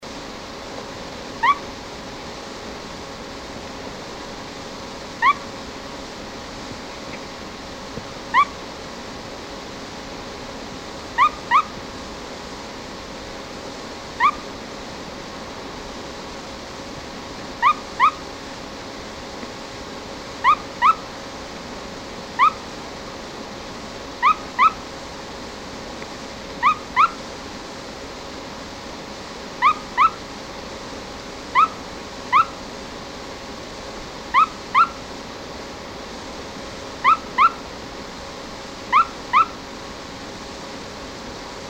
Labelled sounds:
Blackish Tapaculo (Scytalopus latrans)
- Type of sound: call
- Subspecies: latrans
- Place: Pichincha: Yanacocha, Volcán Pichincha, Ecuador
- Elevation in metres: 3500
- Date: 1983-09-29